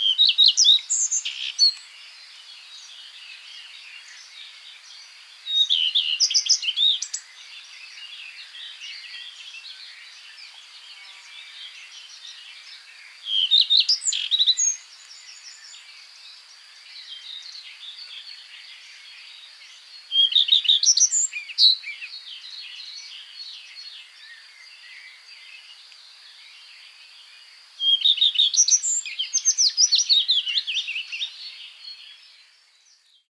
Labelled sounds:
Common Redstart (Phoenicurus phoenicurus)
- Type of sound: song